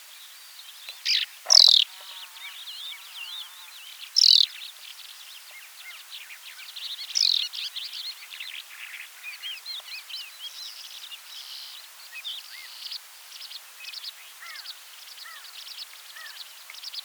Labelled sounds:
Mediterranean Short-toed Lark (Alaudala rufescens)
- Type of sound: call, flight call
- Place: Tudela (near Ablitas), Navarra, Navarra, Spain
- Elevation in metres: 380
- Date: 2018-07-03 07:00